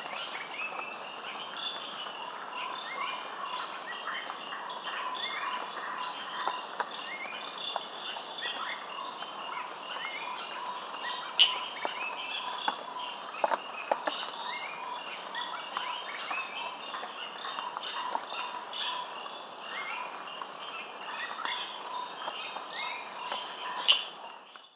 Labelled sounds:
Chestnut-backed Owlet (Glaucidium castanotum)
- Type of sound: song